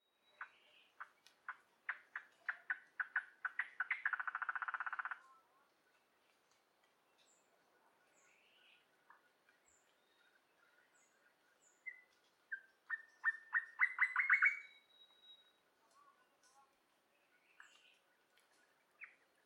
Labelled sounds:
Western Nicator (Nicator chloris)
- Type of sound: song
- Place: Libassa Ecolodge, Margibi, Liberia
- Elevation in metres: 10
- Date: 2016-10-02 10:00
- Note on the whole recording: Same bird as XC336791